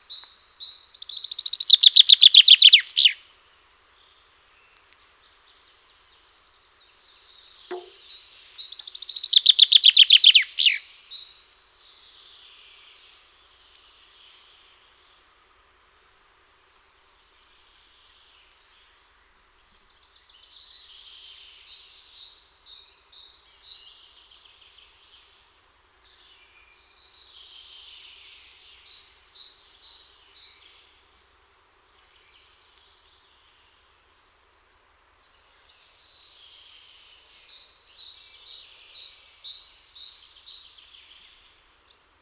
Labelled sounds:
Common Chaffinch (Fringilla coelebs)
- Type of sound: song